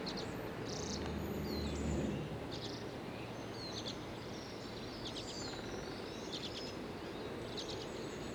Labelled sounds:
Lesser Redpoll (Acanthis cabaret)
- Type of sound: flight call
- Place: Marly-le-Roi, Yvelines, Île-de-France, France
- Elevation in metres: 130
- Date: 2018-03-17 09:00